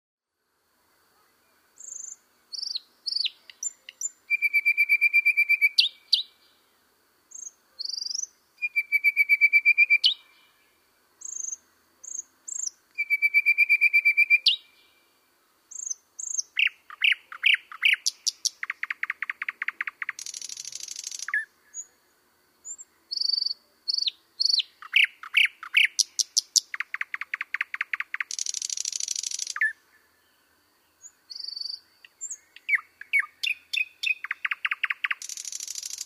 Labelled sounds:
Thrush Nightingale (Luscinia luscinia)
- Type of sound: song
- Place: Sint Jansteen, Hulst, Zeeland, Netherlands
- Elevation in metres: 10
- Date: 2021-05-28 22:00